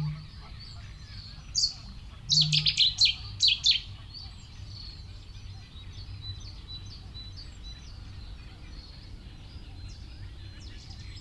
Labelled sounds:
Eurasian Bittern (Botaurus stellaris)
- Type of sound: song